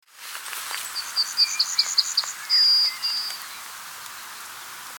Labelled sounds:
Yellowhammer (Emberiza citrinella)
- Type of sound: song
- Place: Raduń, Gmina Chojna, Województwo zachodniopomorskie, Poland
- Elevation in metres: 100
- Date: 2017-03-11 09:30